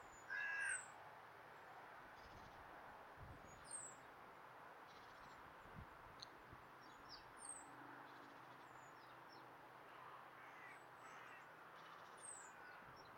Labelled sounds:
Cirl Bunting (Emberiza cirlus)
- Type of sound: call
- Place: Lörrach (near Weil am Rhein), Freiburg, Baden-Württemberg, Germany
- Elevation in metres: 280
- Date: 2018-09-23 16:30